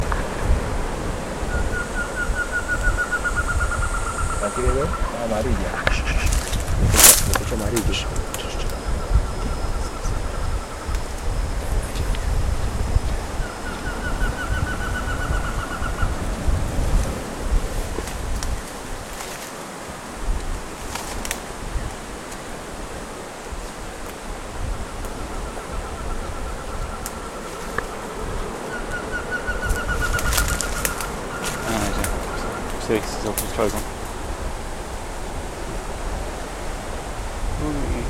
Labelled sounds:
White-tailed Trogon (Trogon chionurus)
- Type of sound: song
- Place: La Chocoana, Guachalito, Nuquí, Chocó, Colombia
- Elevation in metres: 10
- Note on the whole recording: Pair of Trogons in subcanopy of mature forest. With apologies for human voice on recording, this is the closest one we got